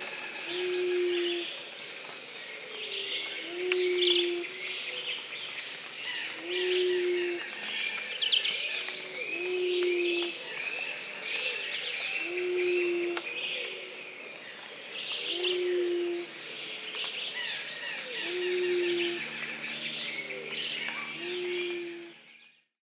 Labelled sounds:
Ruddy Quail-Dove (Geotrygon montana)
- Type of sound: song